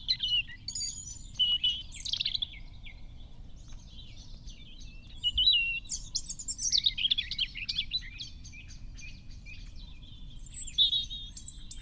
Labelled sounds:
European Robin (Erithacus rubecula)
- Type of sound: song